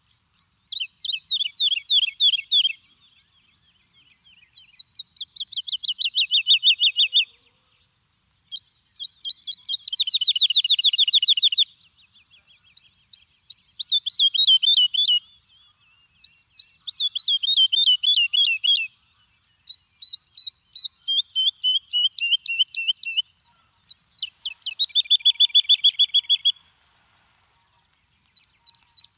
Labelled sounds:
Woodlark (Lullula arborea)
- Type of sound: song